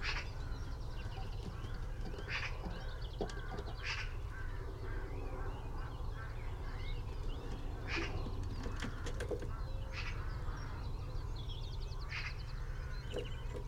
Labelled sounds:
Eurasian Magpie (Pica pica)
- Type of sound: call